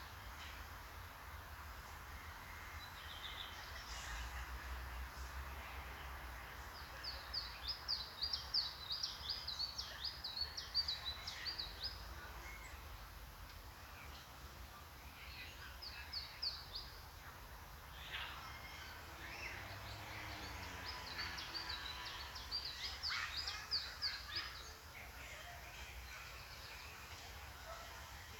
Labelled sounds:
Common Chiffchaff (Phylloscopus collybita)
- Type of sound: song